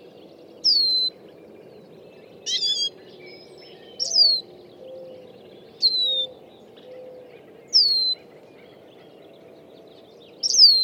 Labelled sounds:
Lesser Goldfinch (Spinus psaltria)
- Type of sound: song